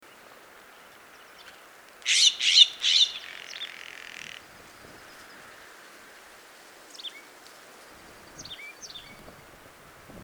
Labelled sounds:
California Scrub Jay (Aphelocoma californica)
- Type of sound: call
- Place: Mt Pinos, Ventura County, California, United States
- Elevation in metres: 2700
- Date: 2015-05-05 13:20